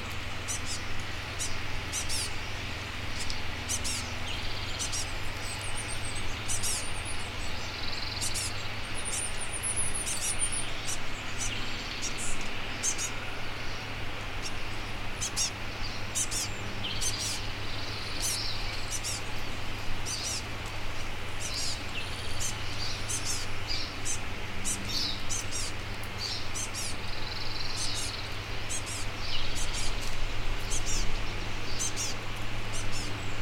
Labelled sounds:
Chestnut-backed Chickadee (Poecile rufescens)
- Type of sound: call